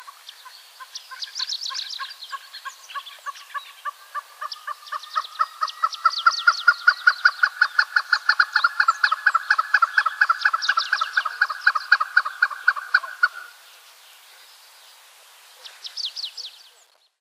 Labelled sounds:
Przevalski's Partridge (Alectoris magna)
- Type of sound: song
- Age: adult
- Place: Haixi, Qinghai, China
- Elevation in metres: 3300
- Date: 2013-06-15 13:30